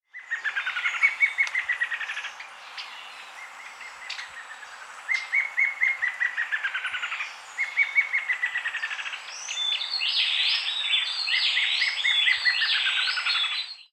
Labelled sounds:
Plain Antvireo (Dysithamnus mentalis)
- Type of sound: song
- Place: Machalilla NP, Manabí, Ecuador
- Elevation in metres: 0
- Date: 1993-12-30 09:00
- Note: ID certainty 100%. (Archiv. tape 24 side A track 31 seq. A)